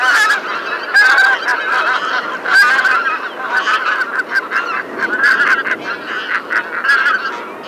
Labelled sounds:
Pink-footed Goose (Anser brachyrhynchus)
- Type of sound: call, flight call
- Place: Longyearbyen, Svalbard, Norway
- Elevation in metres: 20
- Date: 2019-06-15 06:30
- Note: F4 Telinga mk2